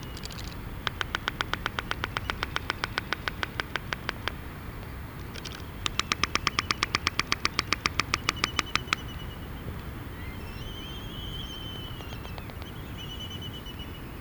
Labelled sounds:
Black-footed Albatross (Phoebastria nigripes)
- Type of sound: call